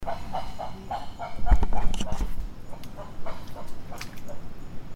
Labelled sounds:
Bare-throated Tiger Heron (Tigrisoma mexicanum)
- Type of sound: call
- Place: Morrillo, Azuero, Panama
- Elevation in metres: 1
- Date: 2011-06-22
- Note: Bird flying off after being disturbed. Poor recording